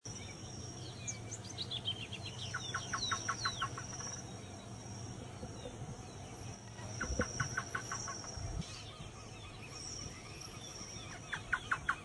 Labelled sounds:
Chotoy Spinetail (Schoeniophylax phryganophilus)
- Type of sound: call
- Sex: female, male
- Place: Isla Apipé Grande, Corrientes, Argentina, -27.29, -56.56, Paraguay
- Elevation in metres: 60
- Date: 1999-10-13 18:00
- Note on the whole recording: Calls from one chotoy of unknown sex. Open pasture with shrubs